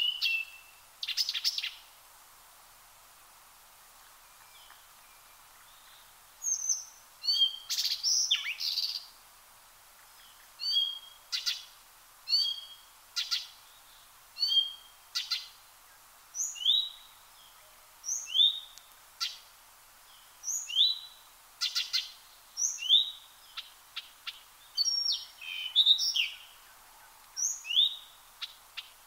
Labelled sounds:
Blyth's Reed Warbler (Acrocephalus dumetorum)